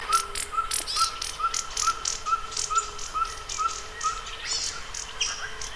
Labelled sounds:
Oaxaca Hummingbird (Eupherusa cyanophrys)
- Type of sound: call
- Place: Pluma Hidalgo, Oaxaca, Mexico
- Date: 2001-03-14 10:00
- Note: ID certainty 100%. (Archiv. tape 122 side B track 29 seq. A)